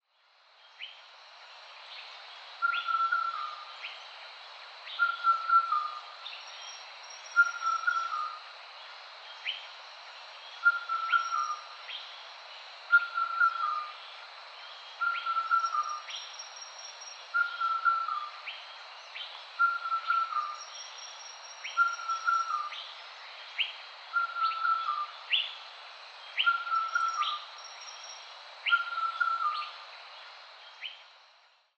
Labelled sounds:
Indian Cuckoo (Cuculus micropterus)
- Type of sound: dawn song
- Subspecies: micropterus
- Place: Gumut Forest, Selangor, Malaysia
- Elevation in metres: 700
- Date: 2023-06-01 08:00